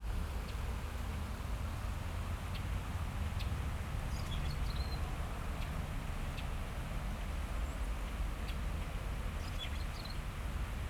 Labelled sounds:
Rusty Blackbird (Euphagus carolinus)
- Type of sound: call, song
- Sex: male
- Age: adult
- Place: North Strabane Township (near Canonsburg), Washington County, Pennsylvania, United States
- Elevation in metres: 280
- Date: 2023-03-20 17:17